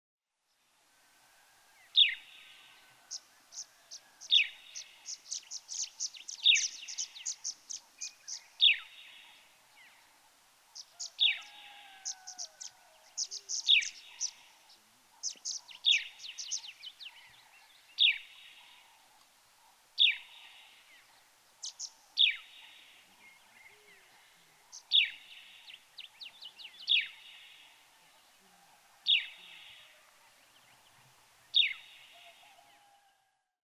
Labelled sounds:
Great Sparrow (Passer motitensis)
- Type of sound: song
- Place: Namibgrens guest farm, Namibia
- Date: 2016-11-06 5:30